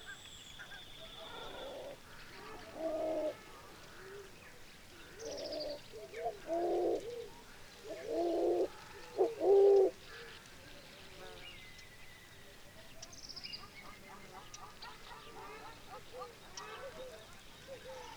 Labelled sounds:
Yellow-eyed Pigeon (Columba eversmanni)